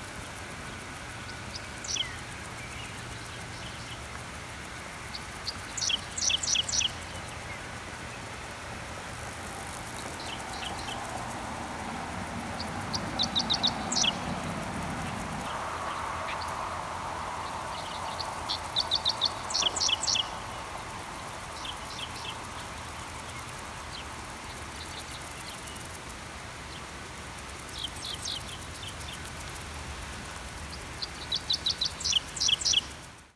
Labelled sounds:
Dickcissel (Spiza americana)
- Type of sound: song